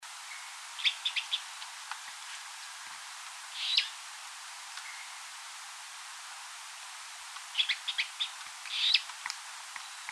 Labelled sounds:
Fuscous Flycatcher (Cnemotriccus fuscatus)
- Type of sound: chamado
- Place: Reservas legais/Brandão, Cuite-PB, Paraíba, Brazil
- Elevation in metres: 450
- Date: 2014-04-27 08:00